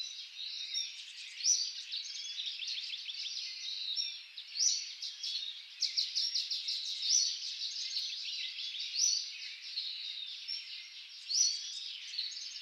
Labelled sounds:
Cordilleran Flycatcher (Empidonax occidentalis)
- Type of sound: dawn song